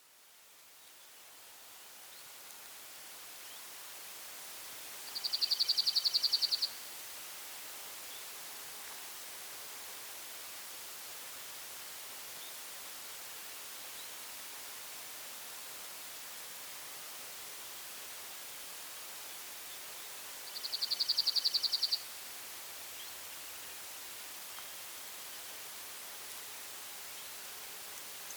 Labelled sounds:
Cirl Bunting (Emberiza cirlus)
- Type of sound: song
- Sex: male
- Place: Montagnieu, Ain, France
- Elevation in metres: 380
- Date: 2013-07-20 06:45